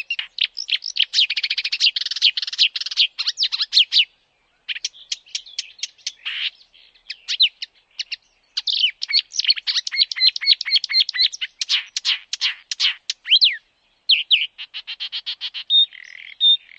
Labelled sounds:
Marsh Warbler (Acrocephalus palustris)